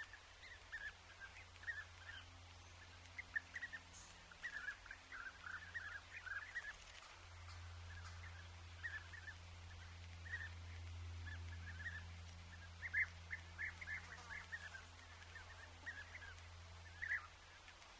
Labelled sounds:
European Bee-eater (Merops apiaster)